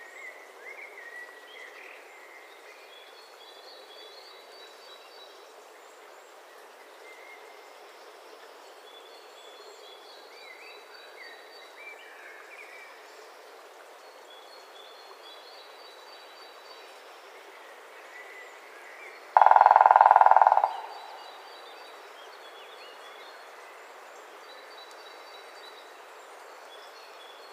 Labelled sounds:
Grey-headed Woodpecker (Picus canus)